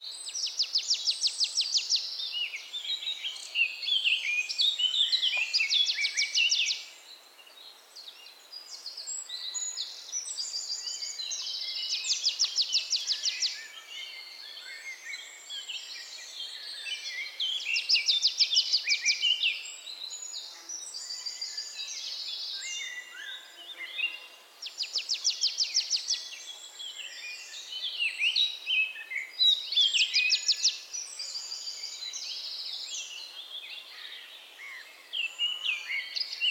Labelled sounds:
Marsh Tit (Poecile palustris)
- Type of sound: song
- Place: Noteć Forest, Greater Poland Voivodeship, Poland
- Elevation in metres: 70
- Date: 2022-06-07 9:30
- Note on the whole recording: pine forest, feeding birds on birch and pine